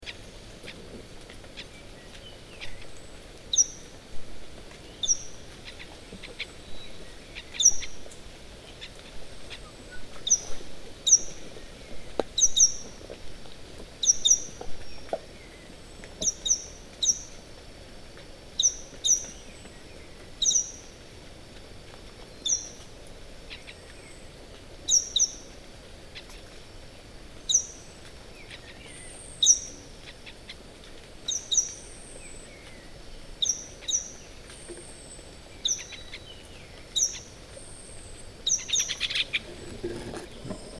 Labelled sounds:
Short-tailed Starling (Aplonis minor)
- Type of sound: call
- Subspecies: todayensis
- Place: Mount Kitanglad, Mindanao, Philippines
- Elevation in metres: 2500
- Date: 2001-02-12 06:19
- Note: A small flock of three